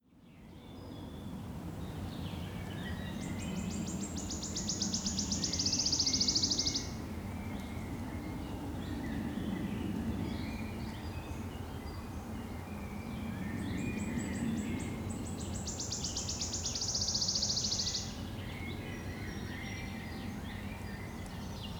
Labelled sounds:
Wood Warbler (Phylloscopus sibilatrix)
- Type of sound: song
- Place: Naturpark Stromberg-Heuchelberg, Baden-Württemberg, Germany
- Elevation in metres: 420
- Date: 2017-05-16 17:25
- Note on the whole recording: Mainly deciduous forest. High-pass filter 75 Hz 12 dB